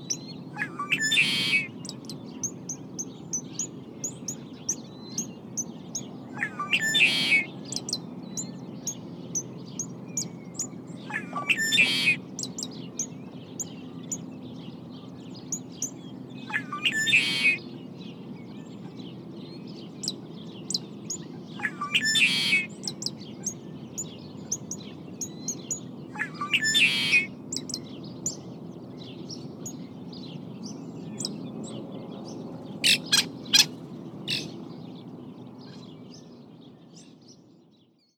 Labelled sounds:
Red-winged Blackbird (Agelaius phoeniceus)